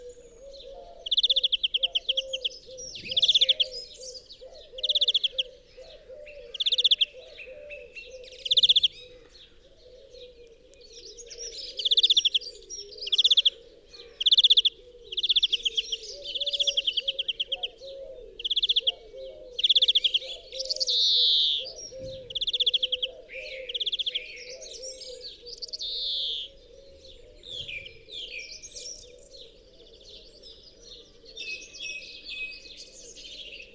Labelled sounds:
European Greenfinch (Chloris chloris)
- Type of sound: call
- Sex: male
- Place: Ryedale District (near Helperthorpe), North Yorkshire, England, United Kingdom
- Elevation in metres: 80
- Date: 2014-04-13 06:01
- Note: Greenfinch call ... not filtered ... parabolic